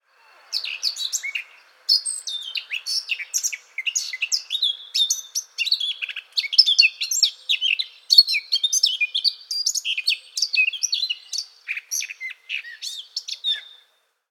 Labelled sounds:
Eurasian Blackcap (Sylvia atricapilla)
- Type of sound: song
- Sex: male
- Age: adult
- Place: Panazol, Haute-Vienne, Nouvelle-Aquitaine, France
- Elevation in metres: 300
- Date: 2020-04-18 12:17